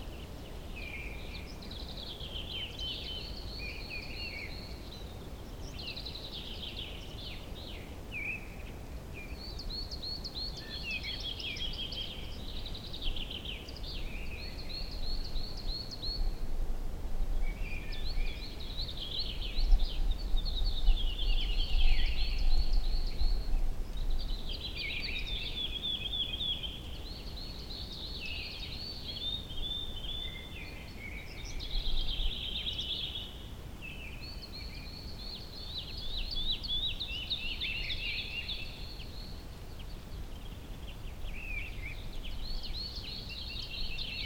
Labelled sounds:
Woodlark (Lullula arborea)
- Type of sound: song